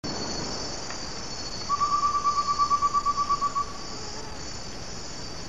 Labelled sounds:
Amazonian Pygmy Owl (Glaucidium hardyi)
- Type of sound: song
- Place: Los Fierros, Noel Kempff Mercado NP (Santa Cruz)., Bolivia
- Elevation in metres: 200